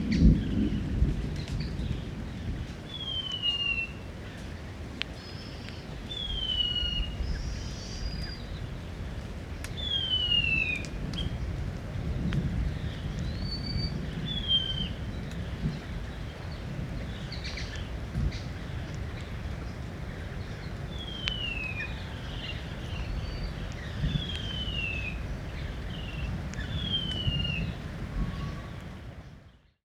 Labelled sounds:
White-throated Laughingthrush (Pterorhinus albogularis)
- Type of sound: call